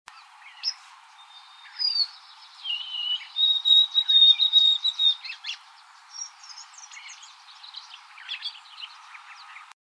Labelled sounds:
White-throated Sparrow (Zonotrichia albicollis)
- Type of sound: call, subsong
- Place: Valentine Road, Skagit County, WA, United States
- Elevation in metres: 4
- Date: 2009-04-19 11:45